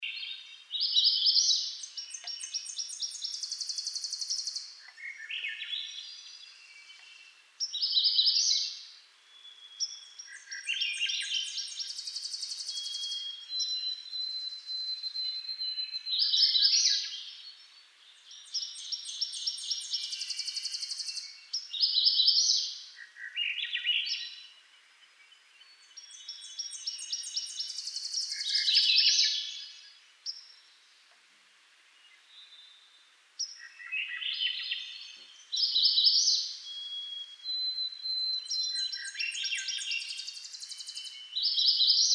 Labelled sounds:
Magnolia Warbler (Setophaga magnolia)
- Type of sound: song
- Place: Beaver Lake Recreation Site, Liard Highway Km 10, British Columbia, Canada
- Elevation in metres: 550
- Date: 2014-06-15 05:24
- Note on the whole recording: Individual No 3 recorded at this location